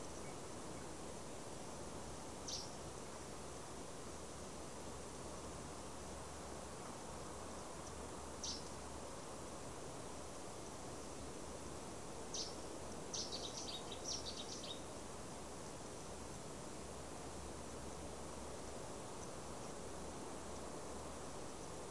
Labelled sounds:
Cetti's Warbler (Cettia cetti)
- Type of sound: song